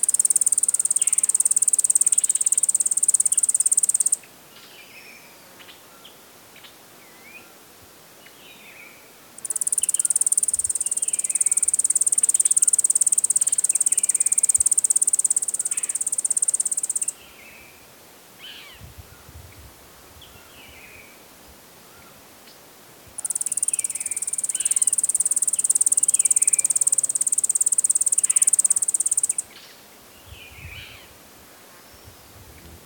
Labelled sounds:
Gilded Sapphire (Hylocharis chrysura)
- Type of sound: song